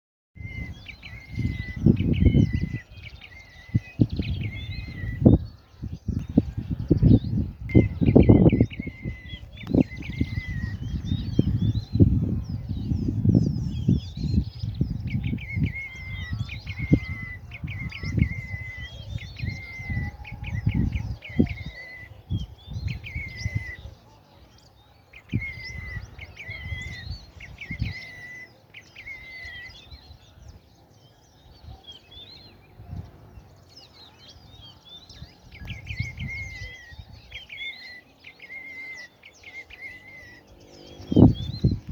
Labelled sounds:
Northern Fiscal (Lanius humeralis)
- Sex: male
- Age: adult
- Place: Engare Nanyuki, Arusha Rural, Arusha Region, Tanzania
- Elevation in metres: 1800
- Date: 2020-11-14 10:00